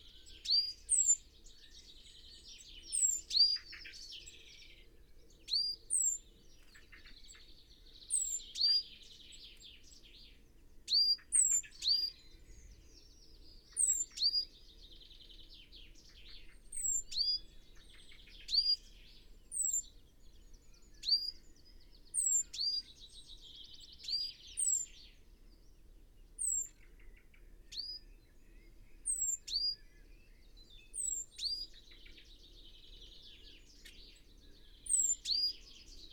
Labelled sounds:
Coal Tit (Periparus ater)